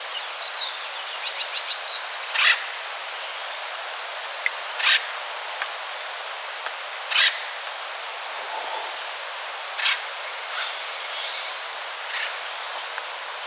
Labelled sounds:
Acorn Woodpecker (Melanerpes formicivorus)
- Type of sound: call
- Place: Parque las maravillas, Ciudad de México, Mexico
- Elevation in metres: 3000
- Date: 2020-09-05 08:00
- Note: Mic parabólico MA1Len 13" en TASCAM dr-40X